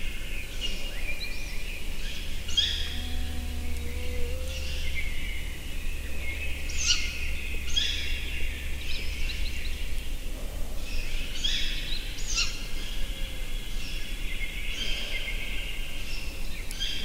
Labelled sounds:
Ural Owl (Strix uralensis)
- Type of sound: begging call